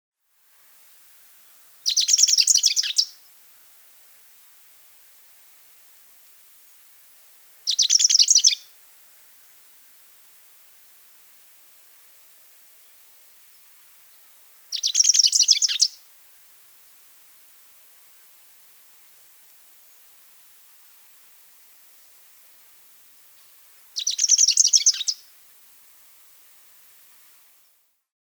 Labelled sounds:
Rufous-crowned Sparrow (Aimophila ruficeps)
- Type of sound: song
- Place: Marron Valley Rd, Dulzura, San Diego County, California, United States
- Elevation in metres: 360
- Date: 2022-03-25 10:26